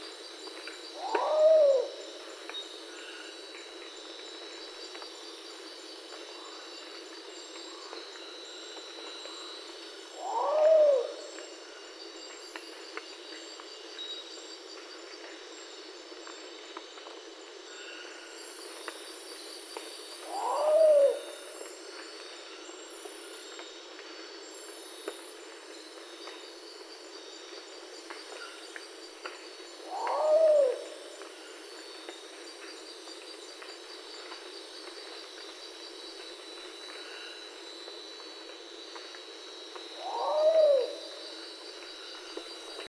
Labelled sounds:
Long-tailed Potoo (Nyctibius aethereus)
- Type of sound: song